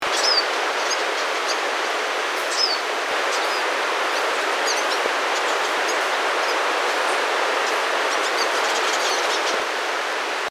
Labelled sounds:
Olivaceous Siskin (Spinus olivaceus)
- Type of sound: call
- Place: Parque Nacional Podocarpus, sector Rio Bombuscaro, Zamora-Chinchipe, Ecuador
- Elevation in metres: 1000
- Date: 2007-12-22 16:30
- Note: calls from a flock of about 15 birds; heavy river noise in the background